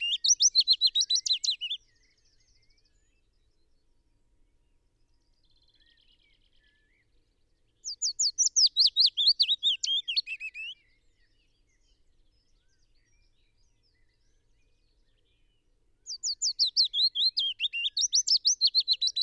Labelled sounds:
Willow Warbler (Phylloscopus trochilus)
- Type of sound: song